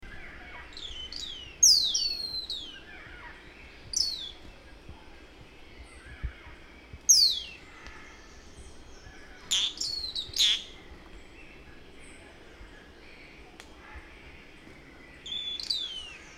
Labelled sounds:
Red-headed Manakin (Ceratopipra rubrocapilla)
- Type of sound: call, song
- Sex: female, male
- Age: adult
- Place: Parauapebas, State of Pará, Brazil
- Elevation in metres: 700
- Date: 2020-10-24 06:30